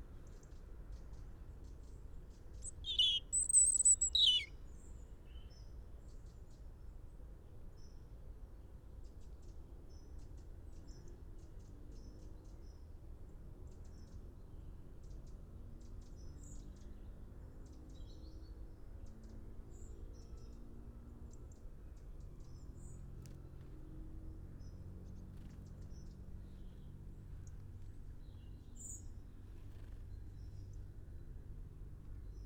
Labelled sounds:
European Robin (Erithacus rubecula)
- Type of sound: song